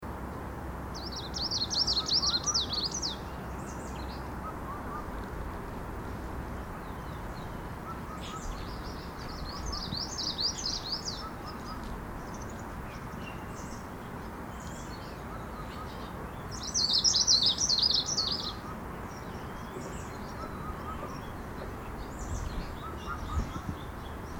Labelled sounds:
Two-barred Warbler (Phylloscopus plumbeitarsus)
- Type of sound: call, song
- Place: Beijing, Yuanmingyuan Park, China
- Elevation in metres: 50
- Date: 2022-05-24 08:00
- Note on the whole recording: Zoom H5+NTG5